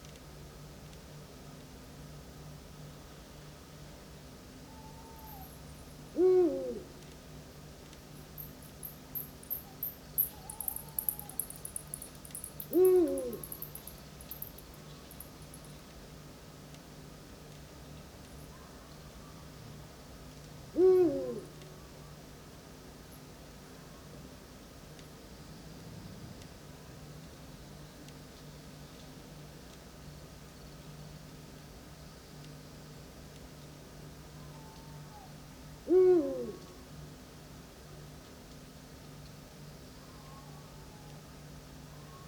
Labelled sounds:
Eurasian Eagle-Owl (Bubo bubo)
- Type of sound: song